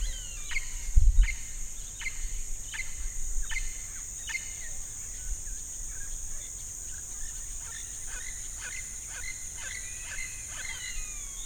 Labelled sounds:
Red-lored Amazon (Amazona autumnalis)
- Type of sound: call, song
- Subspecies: salvini
- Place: Cano Negro area, Costa Rica
- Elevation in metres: 30
- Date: 2022-04-17 07:30